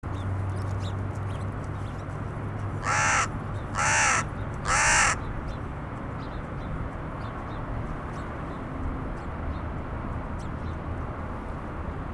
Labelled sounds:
Hooded Crow (Corvus cornix)
- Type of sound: call
- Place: Cheboksary, gorod Cheboksary, Chuvashia, Russian Federation
- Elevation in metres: 150
- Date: 2013-11-12 11:30